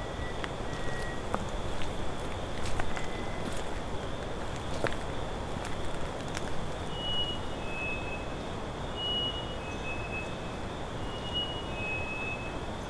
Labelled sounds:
Chestnut-breasted Wren (Cyphorhinus thoracicus)
- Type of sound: song